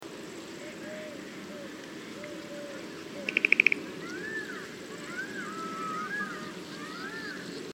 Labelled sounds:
Lesser Florican (Sypheotides indicus)
- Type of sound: flight call, song
- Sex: male
- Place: Shokaliya village outskirts, Ajmer District, India
- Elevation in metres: 400
- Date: 2018-07-24 06:30